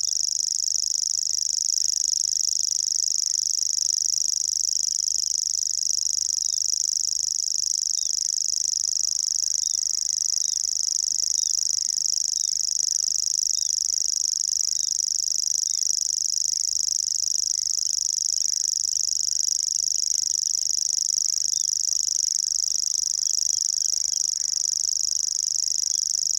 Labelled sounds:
Common Grasshopper Warbler (Locustella naevia)
- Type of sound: song